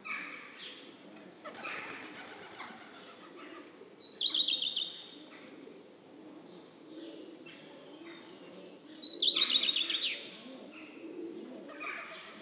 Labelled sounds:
Common Redstart (Phoenicurus phoenicurus)